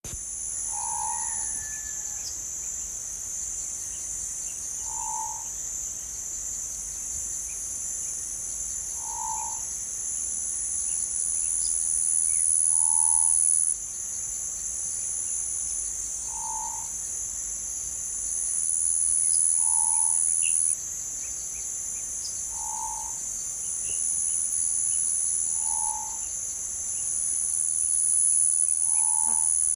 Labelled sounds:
Lühder's Bushshrike (Laniarius luehderi)
- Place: Bakoumba, Lekoko, Haut-Ogooue, Gabon
- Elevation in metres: 600
- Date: 2021-08-26 15:51
- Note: From a small forest patch